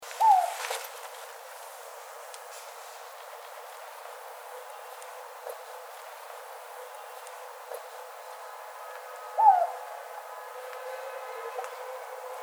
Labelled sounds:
Collared Scops Owl (Otus lettia)
- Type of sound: song
- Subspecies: erythrocampe
- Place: Hangzhou Botanical Gardens, Hangzhou Shi, Zhejiang Sheng, China
- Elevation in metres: 20
- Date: 2013-03-12 21:00